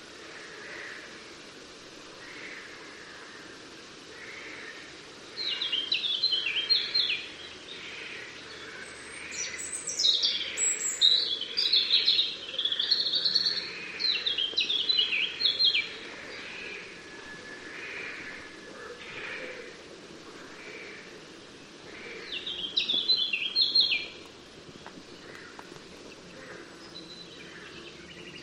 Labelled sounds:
European Robin (Erithacus rubecula)
- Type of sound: song